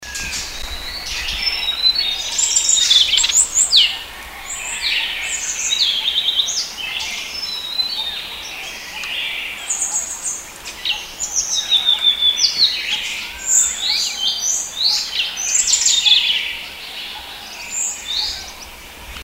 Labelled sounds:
Blue-throated Blue Flycatcher (Cyornis rubeculoides)
- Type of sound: song
- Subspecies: dialilaemus
- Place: Hellfire Pass, Kanchanaburi, Thailand
- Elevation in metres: 175
- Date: 2012-01-27